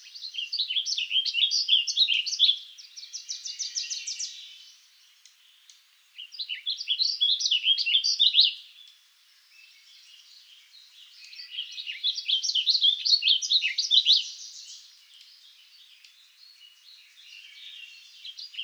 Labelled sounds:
Warbling Vireo (Vireo gilvus)
- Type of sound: song